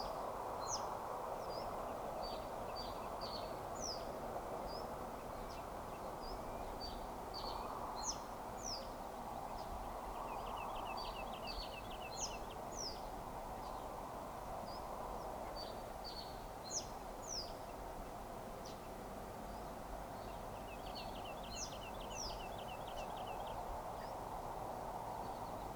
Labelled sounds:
Common Reed Bunting (Emberiza schoeniclus)
- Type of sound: song